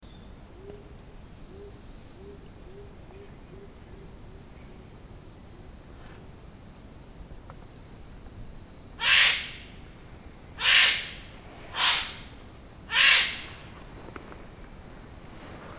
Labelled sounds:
Western Parotia (Parotia sefilata)
- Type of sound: call
- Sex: male
- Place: Arfak Mountain Trek, near Mokwan Village, Irian Jaya Barat, Papua, Indonesia
- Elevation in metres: 1500
- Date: 2013-08-04 08:15